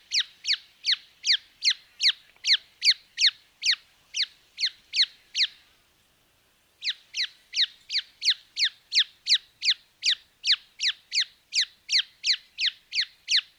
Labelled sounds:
Yellow-plumed Honeyeater (Ptilotula ornata)
- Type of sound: call